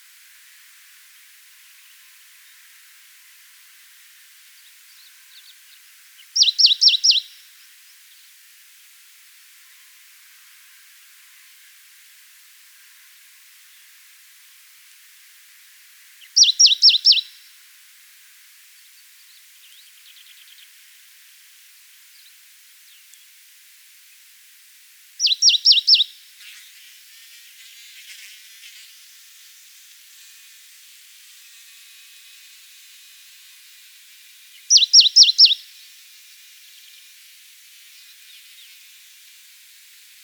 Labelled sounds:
Dusky Warbler (Phylloscopus fuscatus)
- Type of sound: song